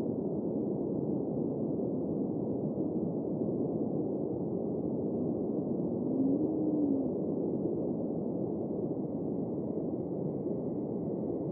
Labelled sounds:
Pacific Imperial Pigeon (Ducula pacifica)
- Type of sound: call